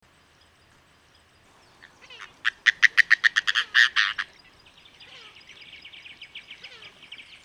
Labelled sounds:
Oriental Darter (Anhinga melanogaster)
- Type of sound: song
- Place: Bundala National Park, Sri Lanka
- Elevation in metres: 10
- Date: 2014-04-03 16:20
- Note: natural vocalization; one song from a male bird perched on top of a large dead stick at the marshy margin of a large, shallow lake